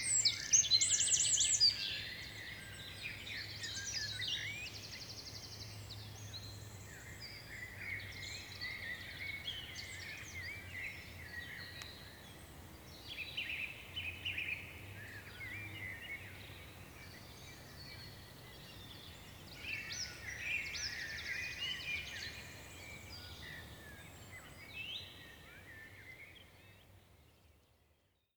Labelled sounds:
Eurasian Wren (Troglodytes troglodytes)
- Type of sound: song